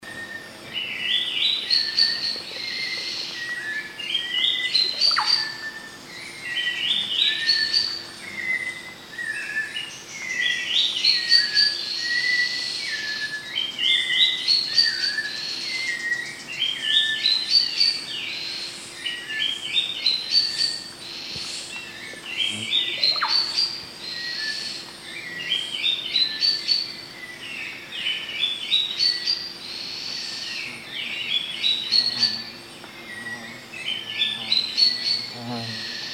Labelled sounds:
Grey-throated Leaftosser (Sclerurus albigularis)
- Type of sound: call, song
- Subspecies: zamorae
- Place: Napo: Napo Galeras, Ecuador
- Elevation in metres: 1175
- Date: 2005-03-31 06:16